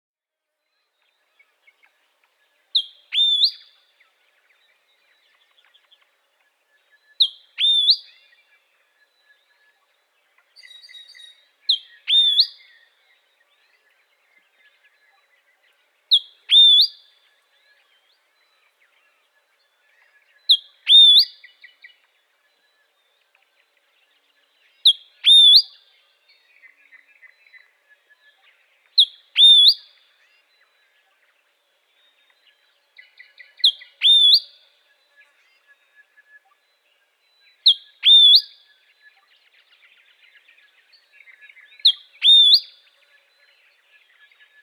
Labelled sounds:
Southern Scrub Robin (Drymodes brunneopygia)
- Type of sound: song
- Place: Nombinnie Nature Reserve, New South Wales, Australia
- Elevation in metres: 160
- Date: 2021-10-08 07:00